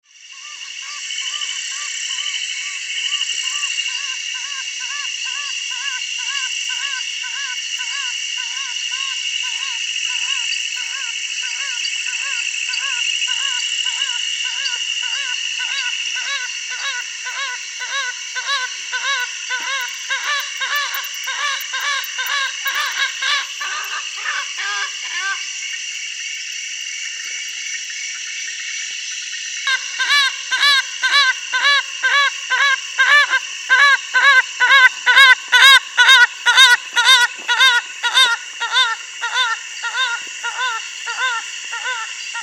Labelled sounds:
Spot-breasted Ibis (Bostrychia rara)
- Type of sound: call
- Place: Nsuta Forest, Ghana
- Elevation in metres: 60
- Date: 2017-11-06 17:58